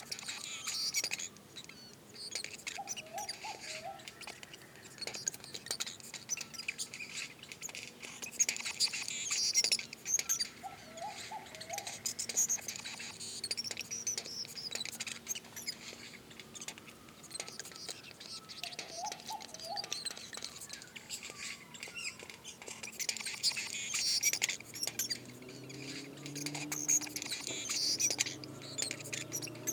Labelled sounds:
Regent Bowerbird (Sericulus chrysocephalus)